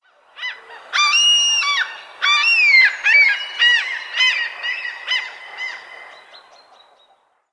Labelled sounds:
Common Gull (Larus canus)
- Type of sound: call
- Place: Hämeenlahti, Jyväskylä, Central Finland, Finland
- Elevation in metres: 80
- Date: 2009-05-15 07:00